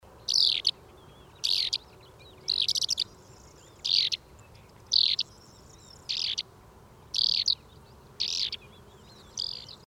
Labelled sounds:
Mediterranean Short-toed Lark (Alaudala rufescens)
- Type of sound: flight call
- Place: Segrià (near Aspa), Lleida, Catalunya, Spain
- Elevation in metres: 260
- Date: 2024-04-06 09:00